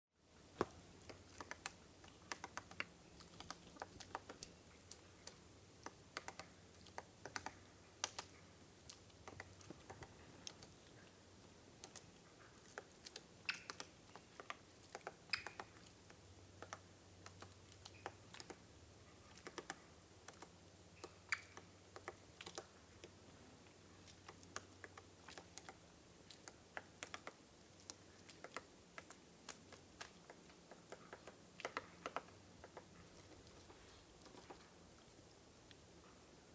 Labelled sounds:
Black-backed Woodpecker (Picoides arcticus)
- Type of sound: call, flight call, tapping
- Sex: male
- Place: Isabella Lake area, Superior National Forest, Lake County, Minnesota, United States
- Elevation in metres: 500
- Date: 2014-11-03 11:08
- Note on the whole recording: burnt forest, male flew to within a few meters of me to the base of a burnt tree and made flight call at 1:05 also flight call at 4:58 second Black-backed Woodpecker heard in background